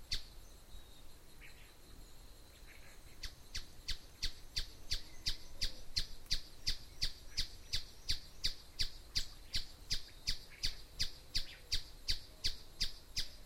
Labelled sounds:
Planalto Tapaculo (Scytalopus pachecoi)
- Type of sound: song